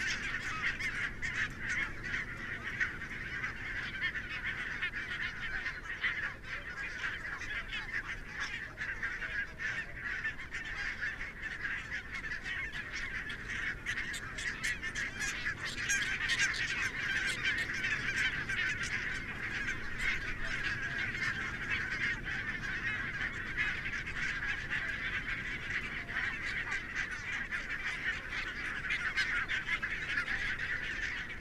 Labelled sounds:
Barnacle Goose (Branta leucopsis)